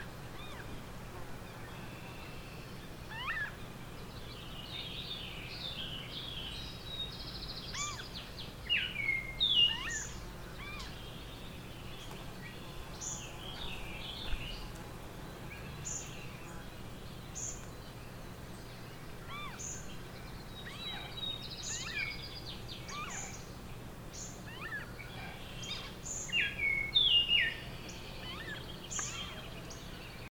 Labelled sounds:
Baltimore Oriole (Icterus galbula)
- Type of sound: song